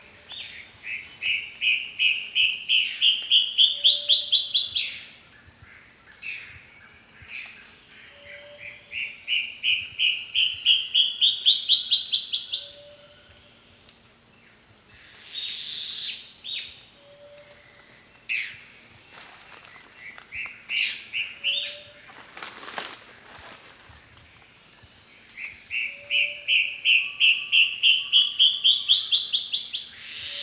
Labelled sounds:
Saturnine Antshrike (Thamnomanes saturninus)
- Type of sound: song
- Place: Rio Cristalino Jungle Lodge, Mato Grosso, Brazil
- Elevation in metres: 200
- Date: 2005-07-25 06:00
- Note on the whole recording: ID certainty 100%. (Archiv. tape 375 side A track 4 seq. A)